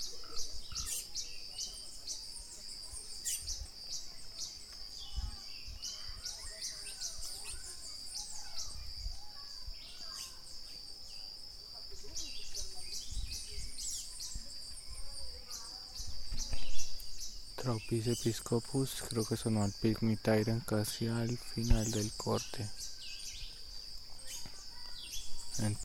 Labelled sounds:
Palm Tanager (Thraupis palmarum)
- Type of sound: call